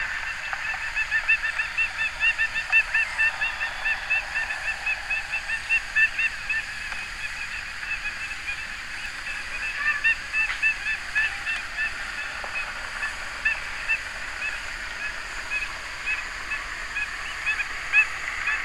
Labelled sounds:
Double-striped Thick-knee (Burhinus bistriatus)
- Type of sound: call
- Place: Libertad road, Chiapas, Mexico
- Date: 2003-04-07 18:30
- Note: ID certainty 100%. (Archiv. tape 162 side A track 19 seq. B)